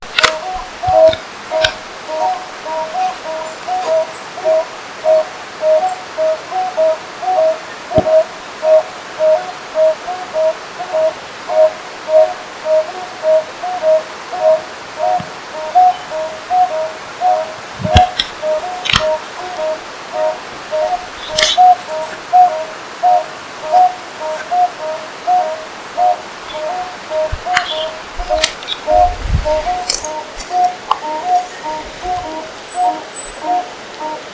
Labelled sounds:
Toucan Barbet (Semnornis ramphastinus)
- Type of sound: song
- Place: El Carmen de Atrato, Chocó, Colombia
- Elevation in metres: 1500
- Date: 2021-11-21 09:00